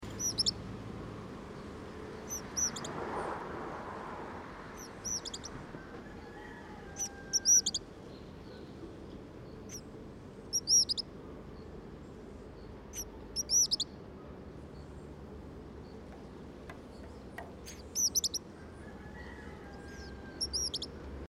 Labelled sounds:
Grey Kingbird (Tyrannus dominicensis)
- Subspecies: vorax
- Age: juvenile
- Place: Durants, Saint James, Barbados
- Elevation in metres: 30
- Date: 2019-08-31 09:00